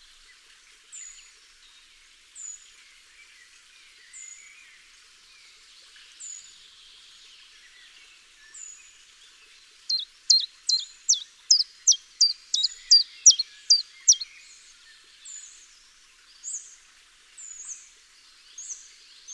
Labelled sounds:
Common Chiffchaff (Phylloscopus collybita)
- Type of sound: song